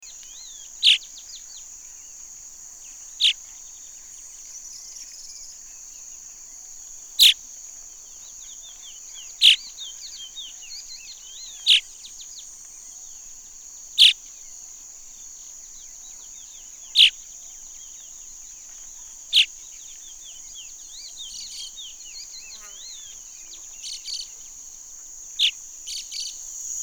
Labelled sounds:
Grey-breasted Martin (Progne chalybea)
- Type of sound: call
- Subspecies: chalybea
- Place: Mitu, Vaupes, Colombia
- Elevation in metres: 190
- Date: 2011-06-08 06:50
- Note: natural vocalization; calls from a female plumaged bird perched on a wire overhead